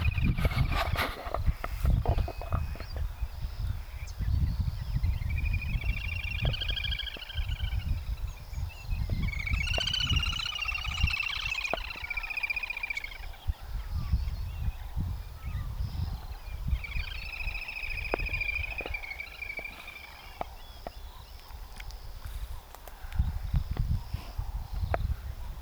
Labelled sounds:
Little Grebe (Tachybaptus ruficollis)
- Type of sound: call